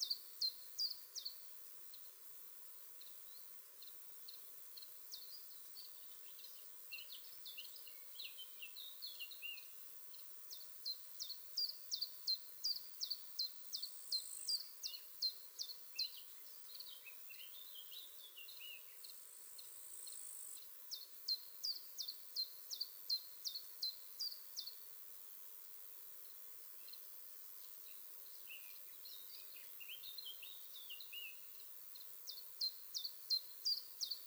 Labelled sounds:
Common Chiffchaff (Phylloscopus collybita)